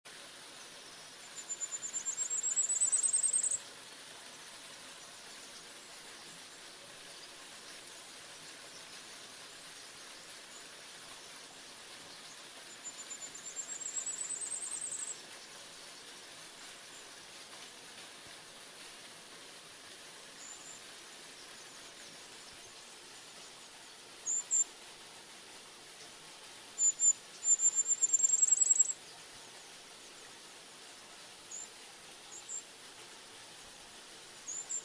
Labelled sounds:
Common Firecrest (Regulus ignicapilla)
- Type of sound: call, flight call, song
- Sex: male
- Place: arroyo bejarano, córdoba, andalucía, Spain
- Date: 2017-03-24
- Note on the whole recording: El hábitat consiste en bosque adehesado de tipo mediterráneo con bosque humbrófilo y de galería cerca del río, aunque la mayor parte era de olmos que han muerto a causa de la grafiosis. Curiosamente el reyezuelo listado es en estas serranías menos abundante que por ejemplo en la sierra de Huelva